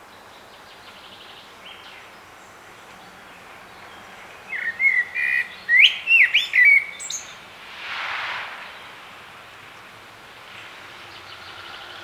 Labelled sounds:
Common Blackbird (Turdus merula)
- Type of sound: song